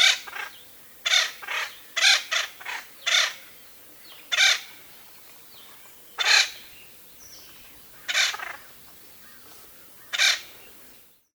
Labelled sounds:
Acorn Woodpecker (Melanerpes formicivorus)
- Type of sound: call